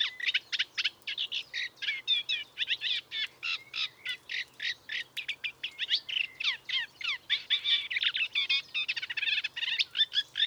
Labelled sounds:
Eurasian Reed Warbler (Acrocephalus scirpaceus)
- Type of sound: song